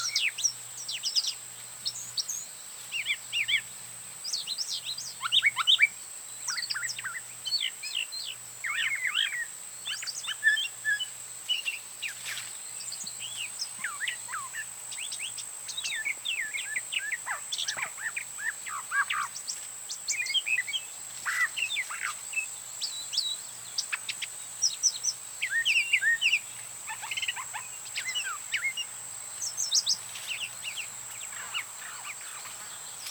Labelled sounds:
Brown Thrasher (Toxostoma rufum)
- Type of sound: song